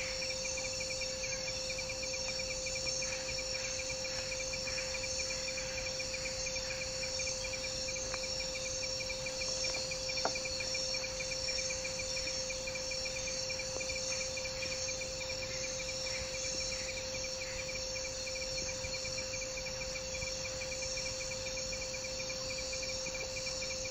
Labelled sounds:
Osteocephalus oophagus